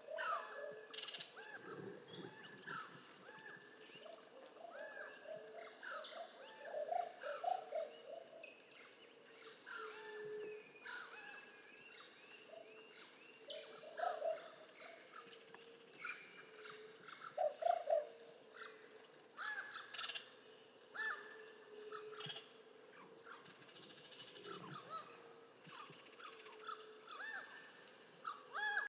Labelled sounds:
Russet-crowned Motmot (Momotus mexicanus)
- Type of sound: call